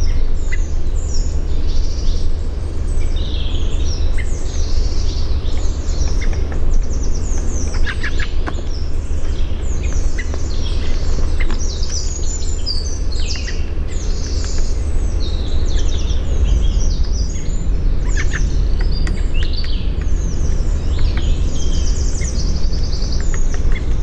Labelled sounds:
Fieldfare (Turdus pilaris)